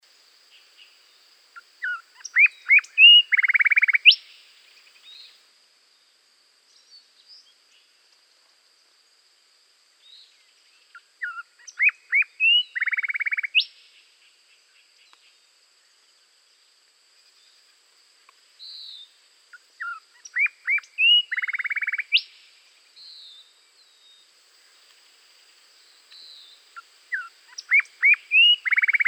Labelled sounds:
Sinaloa Wren (Thryophilus sinaloa)
- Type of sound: song
- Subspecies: cinereus
- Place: Road to Santa Rosa at km 243 on Hwy 16, Sonora, Mexico
- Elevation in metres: 900
- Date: 2013-08-17 07:16
- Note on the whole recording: Individual No 1 recorded on this date (No 2 is XC338030)